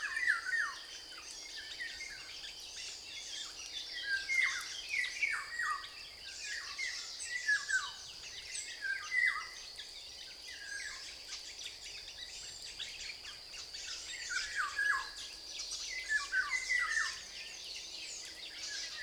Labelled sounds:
Eurasian Golden Oriole (Oriolus oriolus)